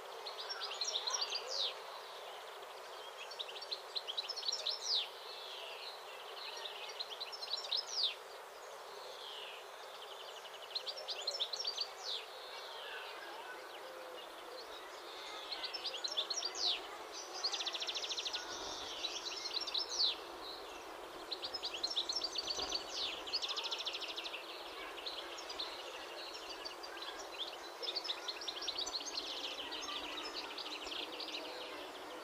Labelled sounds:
European Goldfinch (Carduelis carduelis)